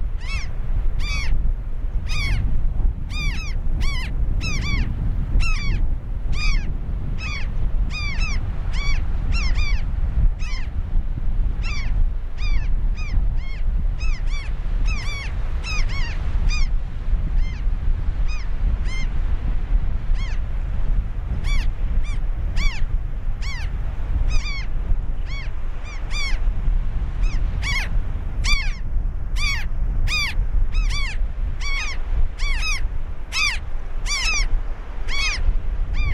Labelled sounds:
Large-billed Tern (Phaetusa simplex)
- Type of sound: call